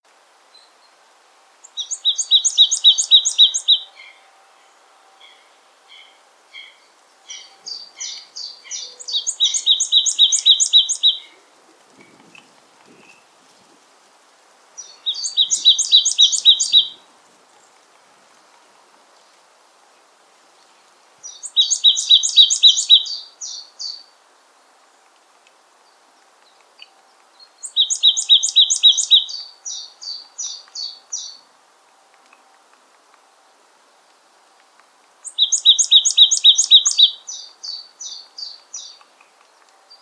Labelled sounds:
Marsh Tit (Poecile palustris)
- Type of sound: song
- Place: Rhineland-Palatinate (near Ulmen), Rheinland-Pfalz, Germany
- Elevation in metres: 440
- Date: 2017-04-07 14:15
- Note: Male and female very close at nest